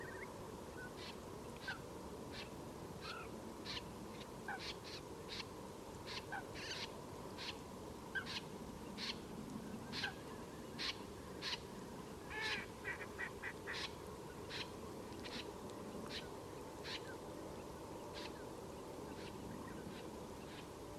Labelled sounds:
Common Snipe (Gallinago gallinago)
- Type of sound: At night, flight call
- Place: Auvers, Manche, Normandie, France
- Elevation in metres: 0
- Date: 2019-03-30 20:30